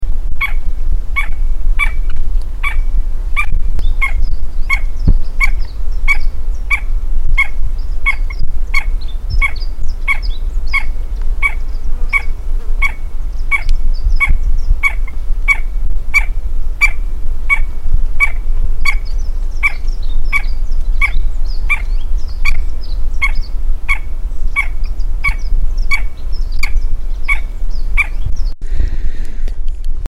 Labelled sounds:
Junin Tapaculo (Scytalopus gettyae)
- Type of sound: song
- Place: Apaya, Satipo Road, Junin, Peru
- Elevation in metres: 3100
- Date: 2006-10-08 11:00
- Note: Initially uploaded as "Satipo road form " of S.macropus. After playback of its own song